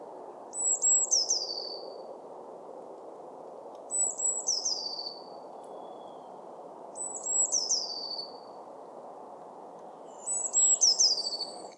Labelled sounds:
Eurasian Blue Tit (Cyanistes caeruleus)
- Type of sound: song
- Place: Stora Tuvan, Umeå, Västerbottens län, Sweden
- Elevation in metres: 0
- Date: 2017-05-12 07:30